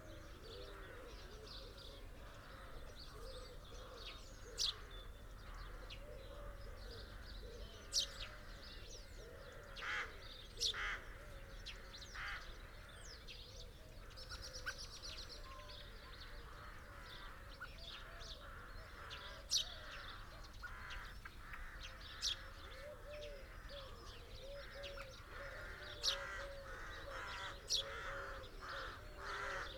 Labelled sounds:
Eurasian Tree Sparrow (Passer montanus)
- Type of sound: call